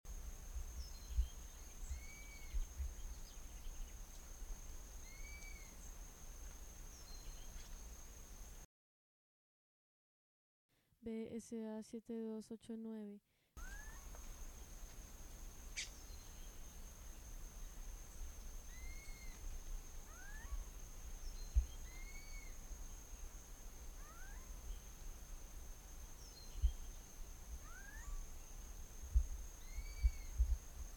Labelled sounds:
Flame-rumped Tanager (Ramphocelus flammigerus)